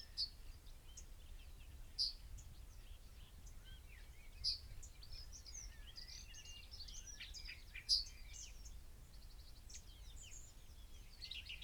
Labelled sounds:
Song Thrush (Turdus philomelos)
- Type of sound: song